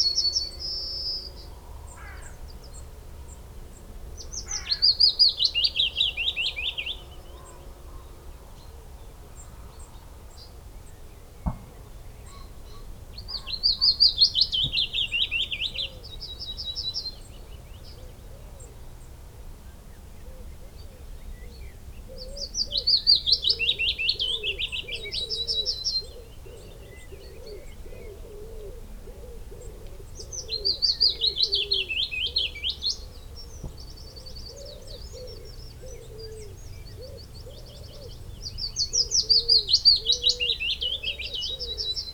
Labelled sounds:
Willow Warbler (Phylloscopus trochilus)
- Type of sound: song